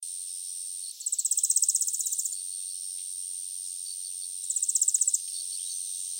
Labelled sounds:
Red-eared Parrotfinch (Erythrura coloria)
- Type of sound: call, song
- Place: Mount Kitanglad Range Natural Park (near Malaybalay City), Bukidnon, Northern Mindanao, Philippines
- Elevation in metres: 1700
- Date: 2016-03-26 09:30
- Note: slightly different than typical calls, possibly a song, or most likely just a different call. Only heard it give this call type once during about 45 minutes